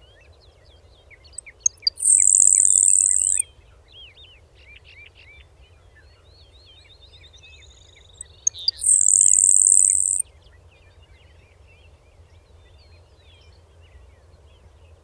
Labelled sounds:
Grasshopper Sparrow (Ammodramus savannarum)
- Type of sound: song